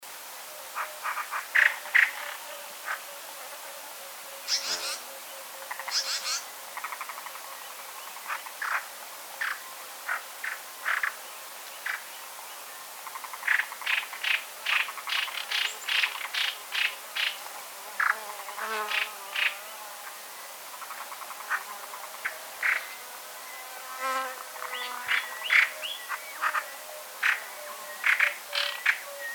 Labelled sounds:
Terrestrial Brownbul (Phyllastrephus terrestris)
- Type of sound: call
- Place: Arabuko-Sokoke Forest, Kenya
- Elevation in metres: 60
- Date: 2018-12-05 10:39